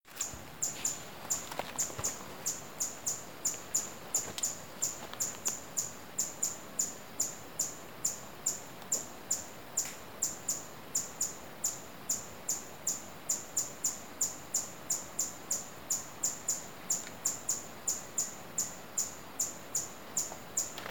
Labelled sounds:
Brown Inca (Coeligena wilsoni)
- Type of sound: song
- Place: El Carmen de Atrato, Chocó, Colombia
- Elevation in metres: 1900
- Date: 2018-03-02 10:50